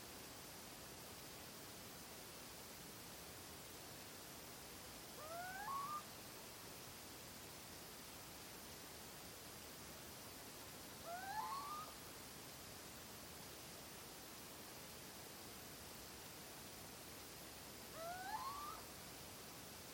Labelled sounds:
Little Owl (Athene noctua)
- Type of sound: song